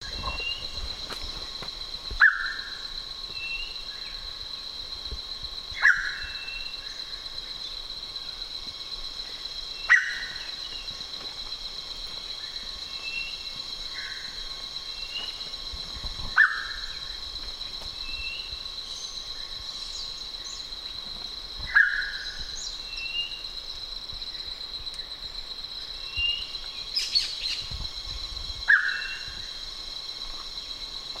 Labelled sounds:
Seram Friarbird (Philemon subcorniculatus)
- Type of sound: call
- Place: near Wahai, Manusela National Park, Seram, Maluku, Indonesia
- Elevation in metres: 50
- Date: 2017-09-16 09:00